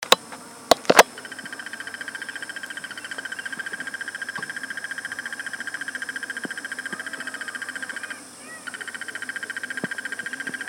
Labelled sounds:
Crested Barbet (Trachyphonus vaillantii)
- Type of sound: song
- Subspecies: vaillantii
- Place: Benfontijn Gamereserve, Lejweleputswa, Free State, South Africa
- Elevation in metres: 1200
- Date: 2013-01-06